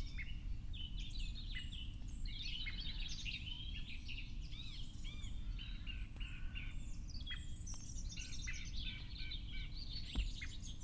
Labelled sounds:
European Robin (Erithacus rubecula)
- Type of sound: song